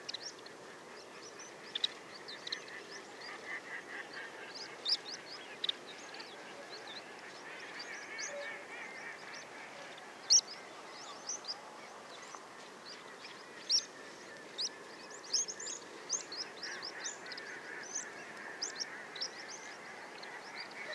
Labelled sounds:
Lapland Longspur (Calcarius lapponicus)